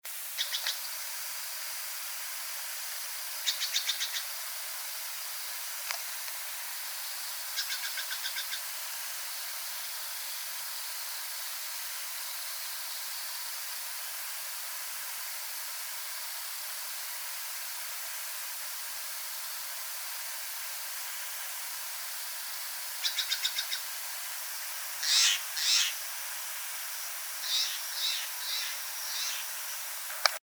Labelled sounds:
Steller's Jay (Cyanocitta stelleri)
- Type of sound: call
- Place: Kelowna, Central Okanagan, British Columbia, Canada
- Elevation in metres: 460